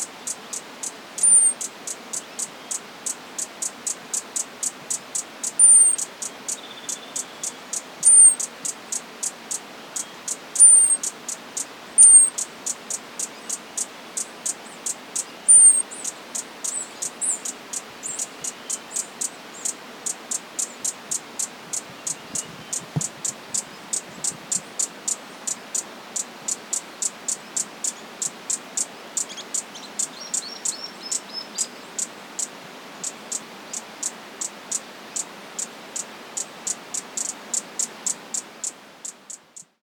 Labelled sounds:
Amazilia Hummingbird (Amazilis amazilia)